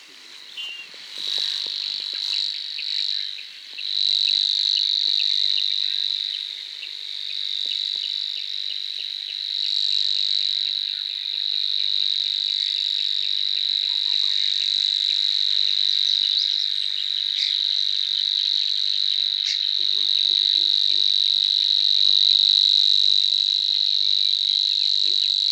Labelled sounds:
Savi's Warbler (Locustella luscinioides)
- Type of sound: song
- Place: Saint-Joachim, Loire-Atlantique, Pays de la Loire, France
- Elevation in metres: 0
- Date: 2019-06-09 00:00